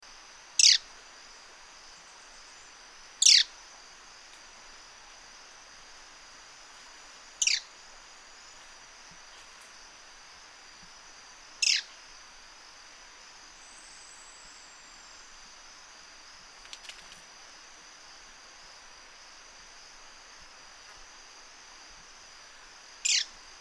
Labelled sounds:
Orange-collared Manakin (Manacus aurantiacus)
- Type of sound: call
- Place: Estación Biológica Las Cruces, San Vito de Coto Brus, Puntarenas, Costa Rica
- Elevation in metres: 1300
- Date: 2011-02-08 11:10
- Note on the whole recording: natural vocalization from a female plumaged bird